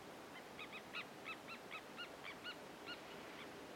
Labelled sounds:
Sandwich Tern (Thalasseus sandvicensis)
- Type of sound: nocturnal flight call
- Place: Great Britain (near Bangor), Gwynedd, Wales, United Kingdom
- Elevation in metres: 60
- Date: 2021-04-19 23:30